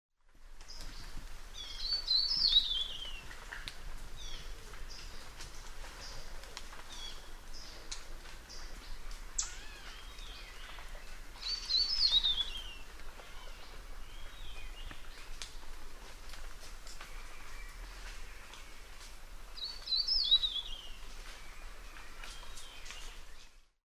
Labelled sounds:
Grey-throated Chat (Granatellus sallaei)
- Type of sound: song
- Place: PN Tikal, Petén, Guatemala
- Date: 2024-02-19 08:00